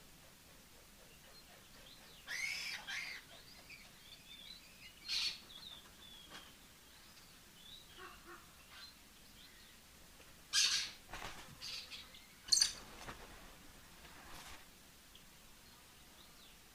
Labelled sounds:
Lesser Kestrel (Falco naumanni)